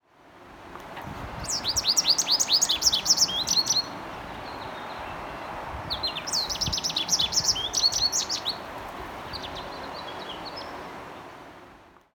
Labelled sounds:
American Goldfinch (Spinus tristis)
- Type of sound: song
- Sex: male
- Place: Old St Vrain Rd, Boulder Cty, CO, United States
- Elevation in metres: 1700
- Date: 2020-05-05 11:14
- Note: natural vocalization of male in a Cottonwood Tree